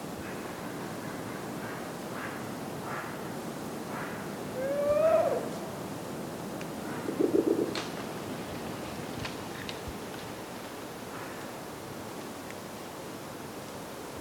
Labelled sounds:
Tawny-browed Owl (Pulsatrix koeniswaldiana)